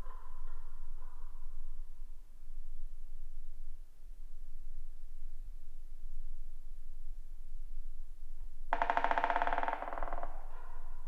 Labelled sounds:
White-backed Woodpecker (Dendrocopos leucotos)
- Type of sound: drumming